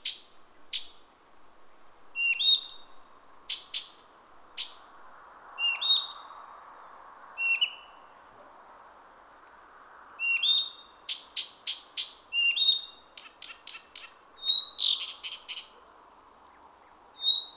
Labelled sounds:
Blyth's Reed Warbler (Acrocephalus dumetorum)